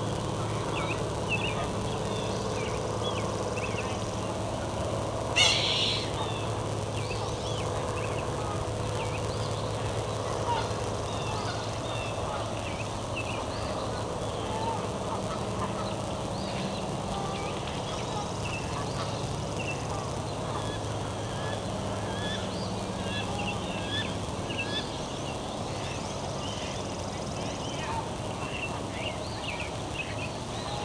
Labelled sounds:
Wood Duck (Aix sponsa)
- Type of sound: call
- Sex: female
- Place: Powderhorn Park, Minneapolis, Hennepin, Minnesota, United States
- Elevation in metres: 250
- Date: 2012-05-10 07:53
- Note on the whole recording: Bird seen. Several widely-spaced and rather strange hoarse 'screams' from a female wood duck sitting about 15m directly above my head in a large cottonwood at the edge of an urban park pond. Recording quality is rather poor because all I had with me was a mobile phone